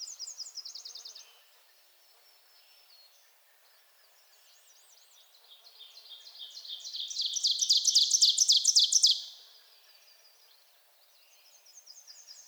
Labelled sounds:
Ovenbird (Seiurus aurocapilla)
- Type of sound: song